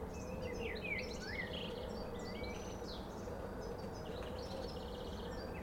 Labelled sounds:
European Goldfinch (Carduelis carduelis)
- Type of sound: song
- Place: Tarragonès (near Cambrils), Tarragona, Catalunya, Spain
- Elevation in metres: 30
- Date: 2020-07-02 09:30